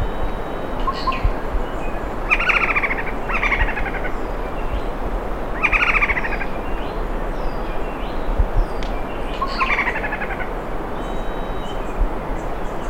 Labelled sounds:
Golden-headed Quetzal (Pharomachrus auriceps)
- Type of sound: call